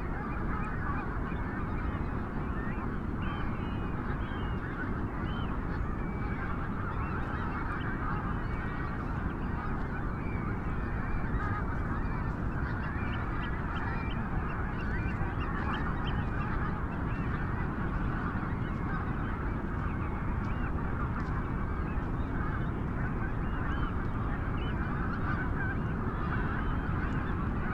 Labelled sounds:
Pink-footed Goose (Anser brachyrhynchus)